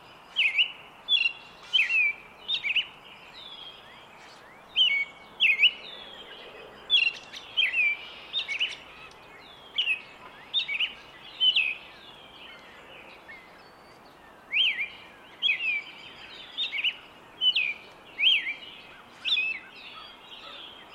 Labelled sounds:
American Robin (Turdus migratorius)
- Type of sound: song